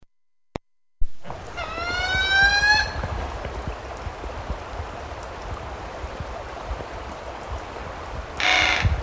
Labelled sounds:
Grey-breasted Mountain Toucan (Andigena hypoglauca)
- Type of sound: call, call and bill rattle
- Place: Pillahuata Area, Manu Road, Peru
- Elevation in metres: 2725